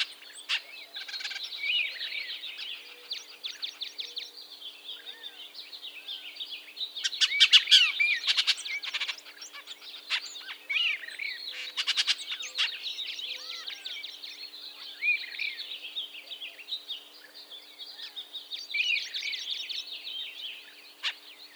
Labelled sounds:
Bullock's Oriole (Icterus bullockii)